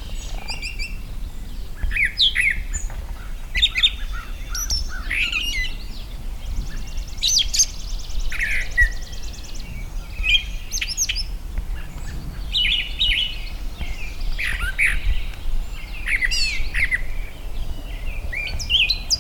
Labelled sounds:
Brown Thrasher (Toxostoma rufum)
- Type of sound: song